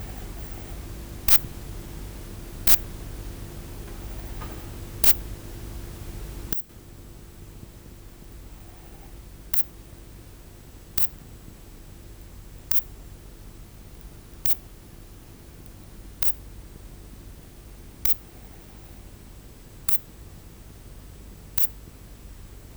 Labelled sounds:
Greek Ornate Bush-cricket (Metaplastes oertzeni)
- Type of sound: calling song